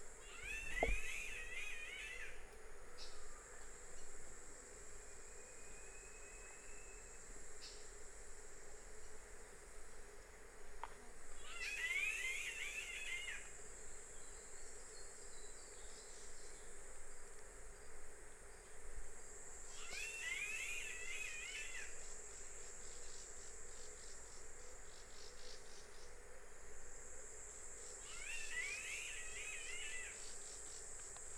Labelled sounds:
Black-eared Catbird (Ailuroedus melanotis)
- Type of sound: song